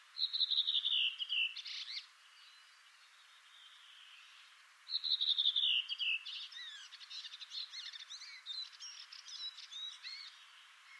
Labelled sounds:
Redwing (Turdus iliacus)
- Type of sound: dialect, song
- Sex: male
- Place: Straumsbukta, Norway
- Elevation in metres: 20
- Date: 2014-05-30 06:00